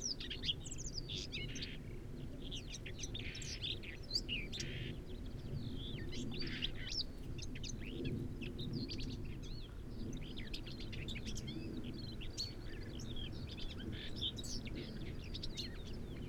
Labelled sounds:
Common Whitethroat (Curruca communis)
- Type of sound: song